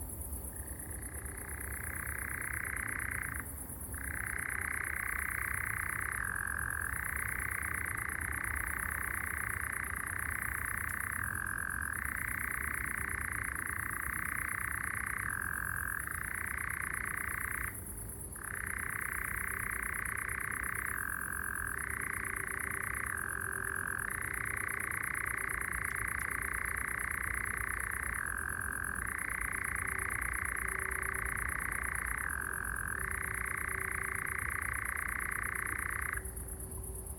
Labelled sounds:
European Nightjar (Caprimulgus europaeus)
- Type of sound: song
- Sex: male
- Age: adult
- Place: Arrondissement de Saint-Jean-d'Angély (near Saint-Savinien), Charente-Maritime, Nouvelle-Aquitaine, France
- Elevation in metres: 20
- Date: 2022-07-04 23:00